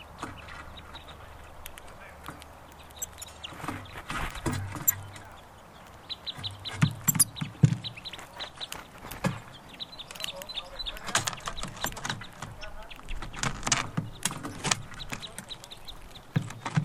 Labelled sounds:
European Goldfinch (Carduelis carduelis)